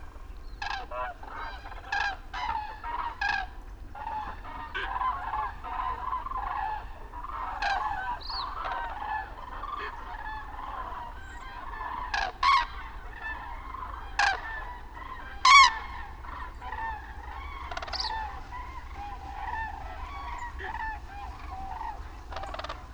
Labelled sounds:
Common Crane (Grus grus)
- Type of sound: flight call
- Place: Arrondissement du Blanc (near Saint-Michel-en-Brenne), Indre, Centre-Val de Loire, France
- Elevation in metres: 90
- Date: 2023-11-25 17:33
- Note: In flight, before joining the roost